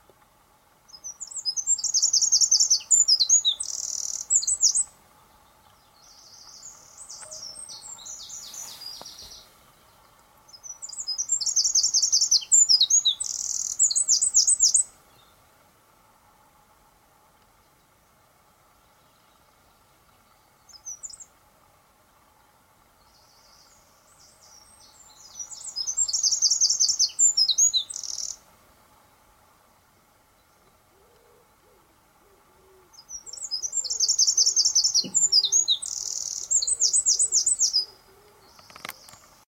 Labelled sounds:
Eurasian Wren (Troglodytes troglodytes)
- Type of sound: song